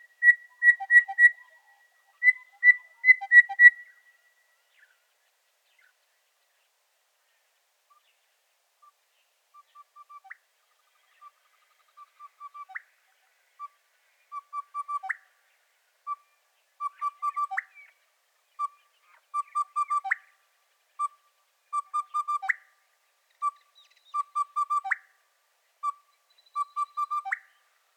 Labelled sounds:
Crested Bellbird (Oreoica gutturalis)
- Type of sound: song